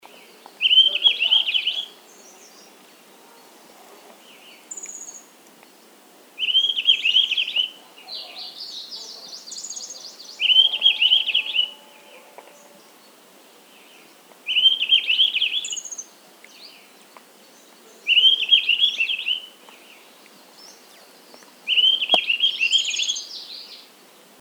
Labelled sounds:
White-browed Bush Robin (Tarsiger indicus)
- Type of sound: song
- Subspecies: yunnanensis
- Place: Emei Shan National Park, Sichuan, China
- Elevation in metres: 2800
- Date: 2006-05-08 13:30